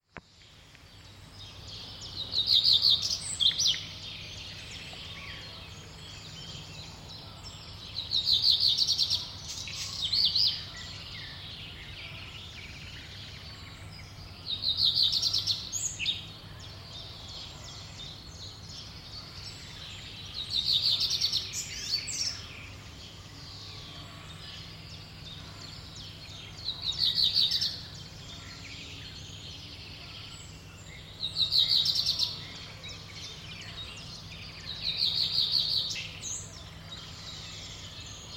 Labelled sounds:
Common Redstart (Phoenicurus phoenicurus)
- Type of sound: song
- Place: Berlin, Berlin, Germany
- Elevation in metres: 70
- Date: 2015-04-30 00:00